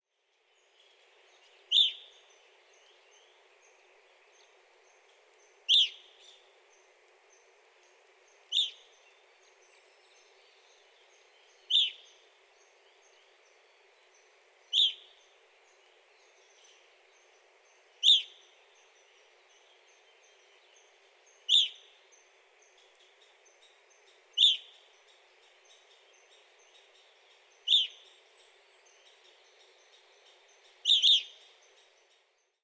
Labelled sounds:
Evening Grosbeak (Hesperiphona vespertina)
- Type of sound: call
- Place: Rivière Éternité, Saguenay, Quebec, Canada
- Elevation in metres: 15
- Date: 2007-05-21 06:45